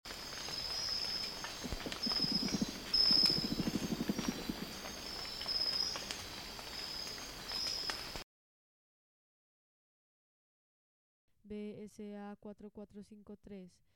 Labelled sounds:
Blue-throated Piping Guan (Pipile cumanensis)